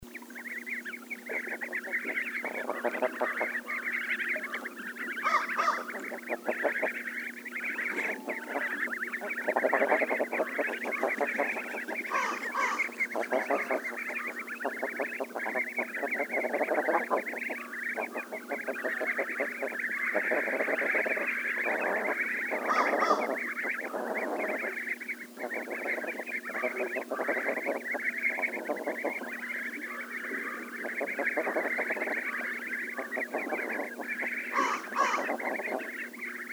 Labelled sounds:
Common Eider (Somateria mollissima)
- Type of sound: call
- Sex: female
- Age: juvenile
- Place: Les Bergeronnes (near Grandes-Bergeronnes), La Haute-Côte-Nord, Québec, Canada
- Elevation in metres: 0
- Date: 2015-06-21 05:48
- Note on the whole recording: 7 females and 20 juveniles swimming away slowly. Habitat: rocky coastline, mud flats